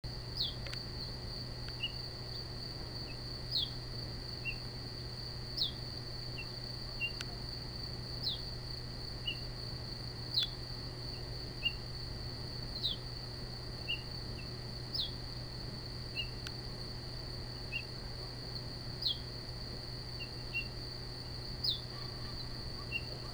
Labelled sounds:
Ortolan Bunting (Emberiza hortulana)
- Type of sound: alarm call
- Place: Donske, Ukraine
- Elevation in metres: 280
- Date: 2018-05-04 17:00
- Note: forest-belts